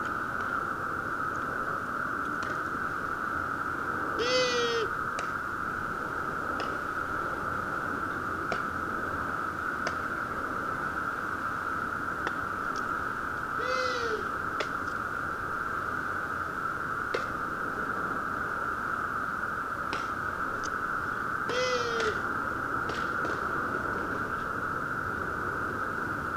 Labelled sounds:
Long-eared Owl (Asio otus)